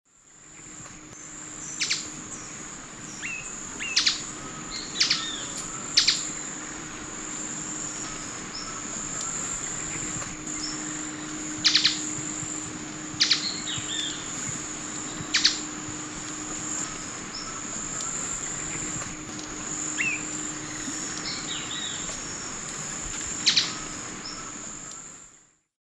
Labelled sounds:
Parker's Spinetail (Cranioleuca vulpecula)
- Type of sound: call
- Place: Orellana: river island at Añangu, Ecuador
- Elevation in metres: 220